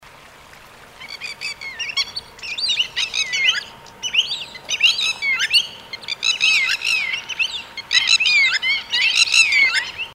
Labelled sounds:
Red-wattled Lapwing (Vanellus indicus)
- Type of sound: call
- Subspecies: atronuchalis
- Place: King Project, Phetchaburi, Thailand
- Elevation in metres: 5
- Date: 2012-01-23